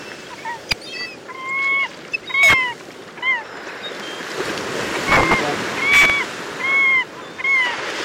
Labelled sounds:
Slaty-backed Gull (Larus schistisagus)
- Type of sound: call
- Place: Matsuho Port, Hokkaido Prefecture, Japan
- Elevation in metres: 0
- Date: 2015-01-22 12:30